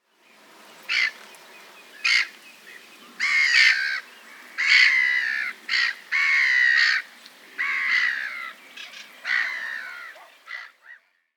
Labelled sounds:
Black-headed Gull (Chroicocephalus ridibundus)
- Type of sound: call
- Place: Maldon District (near Tolleshunt D'Arcy), Essex, England, United Kingdom
- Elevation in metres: 10
- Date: 2014-06-23 05:00